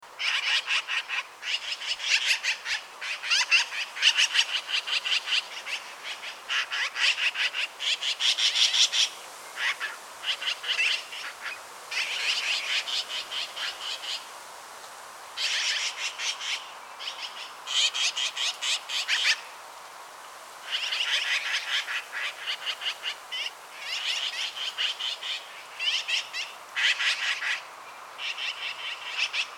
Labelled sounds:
Yellow-billed Magpie (Pica nuttalli)
- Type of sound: call
- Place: San Luis Reservoir SRA--Basalt Campground, Merced County, California, United States
- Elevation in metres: 190
- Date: 2015-05-18 17:30